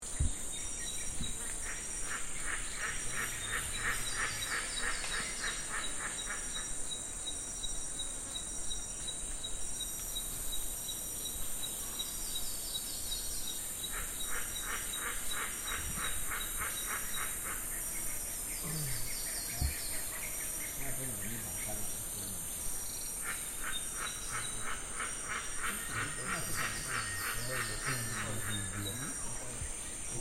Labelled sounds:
Gabon Batis (Batis minima)
- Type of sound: song
- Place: Lobeke National park, Gran Savanna camp, Cameroon
- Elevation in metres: 400
- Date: 2019-03-14 17:00
- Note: I changed the ID of this recording because the other main species (Batis minima) is extremely rare and the vocalization is clear and longer. I' m sure that is the same individual as XC506936. I want to acknowledge to Jacques Girard for his help in the identification of this species